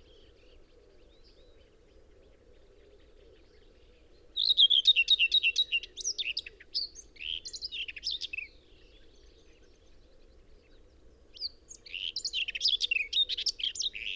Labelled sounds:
Common Whitethroat (Curruca communis)